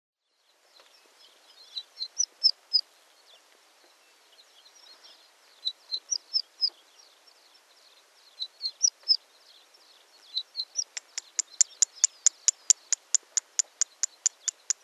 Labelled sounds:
Wing-snapping Cisticola (Cisticola ayresii)